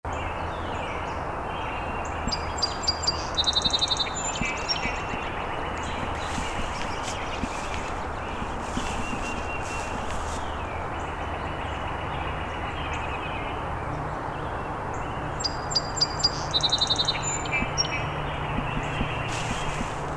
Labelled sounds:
Song Sparrow (Melospiza melodia)
- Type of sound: song
- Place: Crum Woods meadow, Swarthmore College, Swarthmore, Delaware County, Pennsylvania, United States
- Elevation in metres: 20
- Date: 2017-04-08 07:30
- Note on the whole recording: 2 presumed male, territorial singing atop a sapling perhaps 8' high. song very different from #1 that was singing atop a sapling maybe 50 yards away. This bird interjected a much longer buzz for 2 calls. The second is pasted in at 1:38. It started when I started my announcement (first buzz can be heard in the announcement at 2:17)